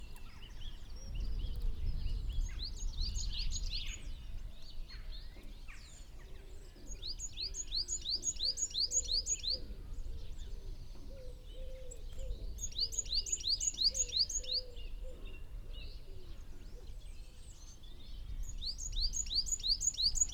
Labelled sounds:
Coal Tit (Periparus ater)
- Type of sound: call
- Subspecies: britannicus
- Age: adult
- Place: Ryedale District, (near Helperthorpe), North Yorkshire, England, United Kingdom
- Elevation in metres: 80
- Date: 2010-02-23 07:37
- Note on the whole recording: Coal tit call ... DPA 4060s to Zoom H5 ... not filtered ... background noise ... lav mics clipped to twigs ... taken from extended recording ... call change ... 0:30 ... 4:30